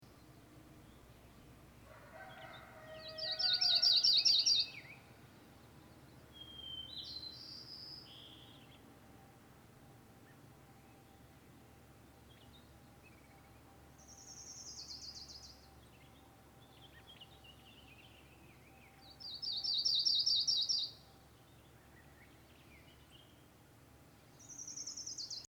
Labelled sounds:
Myrtle Warbler (Setophaga coronata)
- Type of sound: song
- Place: Beluga, Kenai Peninsula Borough, Alaska, United States
- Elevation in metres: 40
- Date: 2014-05-16 12:00